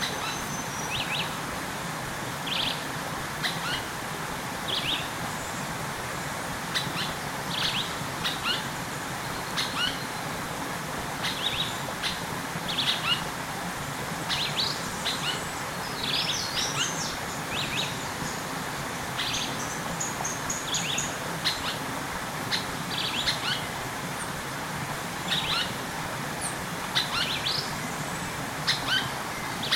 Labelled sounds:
White-eyed Foliage-gleaner (Automolus leucophthalmus)
- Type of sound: call